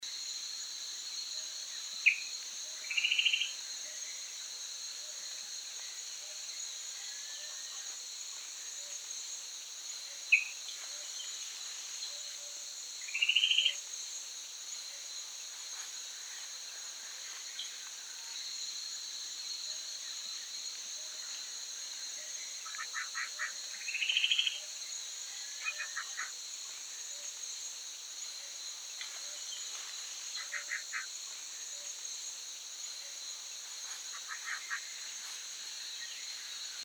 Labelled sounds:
Plain Greenbul (Eurillas curvirostris)
- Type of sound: call
- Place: Kirimia, Semuliki National Park, Bundibugyo, Western Region, Uganda
- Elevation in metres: 700
- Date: 2015-03-09 09:03